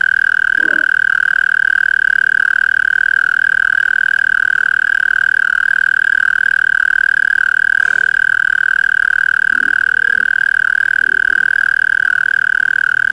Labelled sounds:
European mole cricket (Gryllotalpa gryllotalpa)
- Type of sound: calling song
- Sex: male
- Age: adult
- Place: Polder Elsgeest, Netherlands
- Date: 1993-05-18 22:10
- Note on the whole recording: met koeien, op 0,2m, 12,5°C